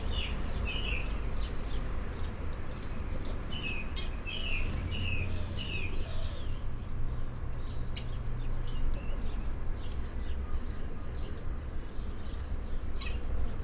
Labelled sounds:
Dunnock (Prunella modularis)
- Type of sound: call
- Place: Cobh, Cork, County Cork, Ireland
- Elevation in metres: 0
- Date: 2020-12-09 07:00